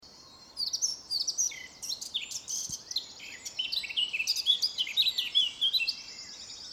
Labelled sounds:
Eurasian Blackcap (Sylvia atricapilla)
- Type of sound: song
- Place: Queen's Wood, Greater London, England, United Kingdom
- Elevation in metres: 80
- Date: 2013-04-25 05:14